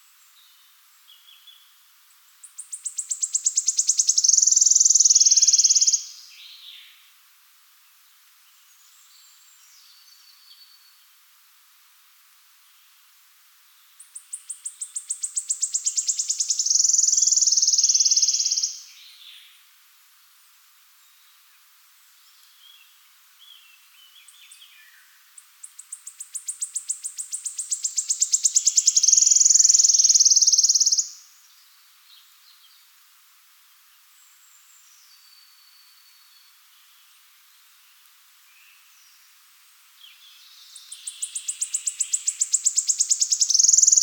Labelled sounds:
Wood Warbler (Phylloscopus sibilatrix)
- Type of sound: song
- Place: Anché, Vienne, Nouvelle-Aquitaine, France
- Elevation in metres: 130
- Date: 2020-05-04 13:50